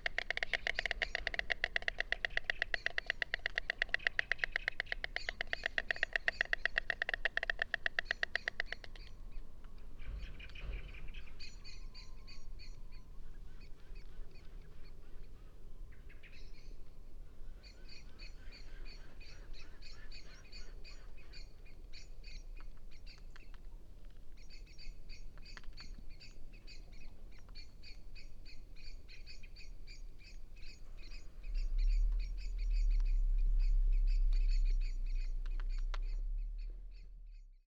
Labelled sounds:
White Stork (Ciconia ciconia)
- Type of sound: bill clapping